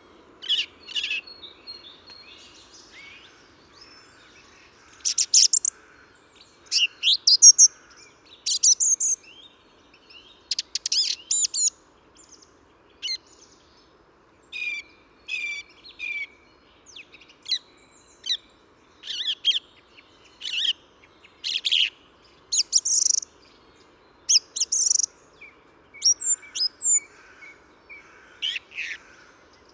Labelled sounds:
Song Thrush (Turdus philomelos)
- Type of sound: song